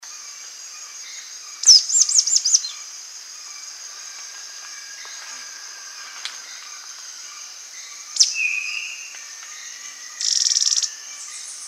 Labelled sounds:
White-eyed Stipplethroat (Epinecrophylla leucophthalma)
- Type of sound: alarm call, call
- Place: Reserva Biológica do Jarú, Ji-Paraná, Rondônia, Brazil
- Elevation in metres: 250
- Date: 2006-09-10 17:25